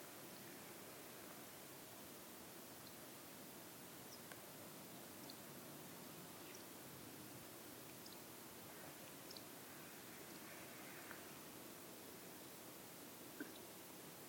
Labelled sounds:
Yellowhammer (Emberiza citrinella)
- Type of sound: flight call
- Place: Kalmthout, Antwerpen, Vlaanderen, Belgium
- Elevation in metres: 20
- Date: 2020-10-22 10:00